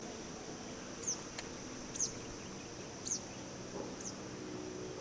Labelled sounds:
Eastern Yellow Wagtail (Motacilla tschutschensis)
- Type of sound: flight call
- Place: Tuaran, Bahagian Pantai Barat, Sabah, Malaysia
- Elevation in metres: 12
- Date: 2013-11-30 13:30